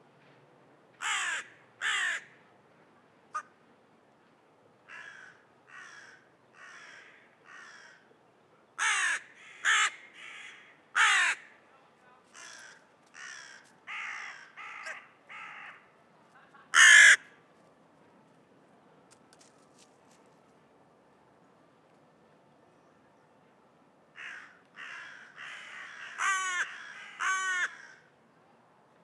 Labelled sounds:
Carrion Crow (Corvus corone)
- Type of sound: alarm call
- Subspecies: corone
- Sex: female, male
- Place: Roseraie, Jardin des plantes, Paris, Île-de-France, France
- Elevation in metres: 40
- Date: 2019-07-05 12:00
- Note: Bonded pair Alice and Bob defend their territory against trespassing neighbour pair Chad and Daphne, about 30m away. The loudest bird in the recording is Bob. Distance: <1m Equipment: Tascam DR-100MKIII + Sennheiser ME66/K6 + Rycote Super Softie Edits: -6dB high-pass filter at 200Hz